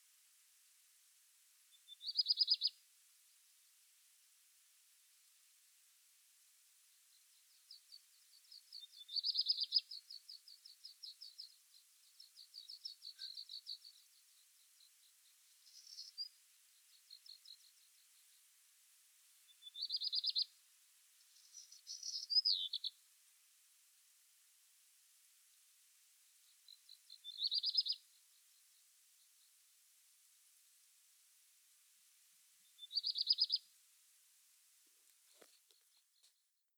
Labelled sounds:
Black Redstart (Phoenicurus ochruros)
- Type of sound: song